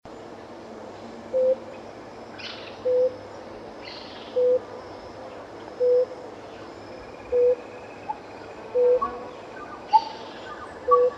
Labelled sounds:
Blue Ground Dove (Claravis pretiosa)
- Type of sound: song
- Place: Rio Itaueiras, Estreito, Maranhão, Brazil
- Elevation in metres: 150
- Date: 2004-05-06 9:51
- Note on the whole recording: DCB 475-2b